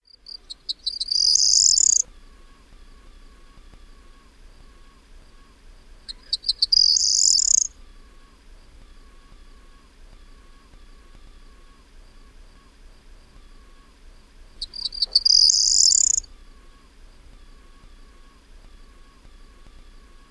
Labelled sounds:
Corn Bunting (Emberiza calandra)
- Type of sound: song
- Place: Gmina Białowieża (near Budy), hajnowski, podlaskie, Poland
- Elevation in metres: 160
- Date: 2011-05-21 07:00